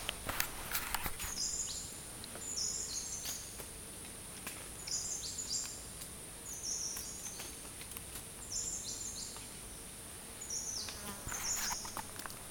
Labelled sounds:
Mountain Leaf Warbler (Phylloscopus trivirgatus)
- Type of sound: song
- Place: Mt Ijen East Java, Indonesia
- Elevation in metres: 1400
- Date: 2017-09-06 11:00